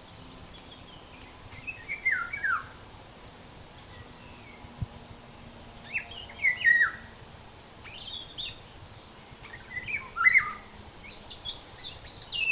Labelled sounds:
Eurasian Golden Oriole (Oriolus oriolus)